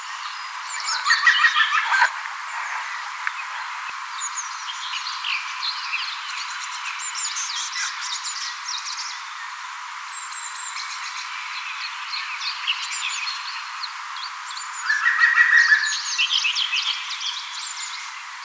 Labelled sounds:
European Green Woodpecker (Picus viridis)
- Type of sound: call, song
- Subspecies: karelini
- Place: Ananuri, Mtskheta-Mtianeti, Georgia
- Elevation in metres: 900
- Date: 2019-06-01 06:00
- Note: two series of calls